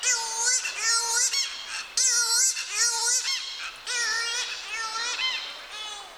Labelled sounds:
Scopoli's Shearwater (Calonectris diomedea)
- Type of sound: song
- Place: Île de Port-Cros, Hyères, Var, Provence-Alpes-Côte d'Azur, France
- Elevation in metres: 0
- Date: 2023-05-25 00:30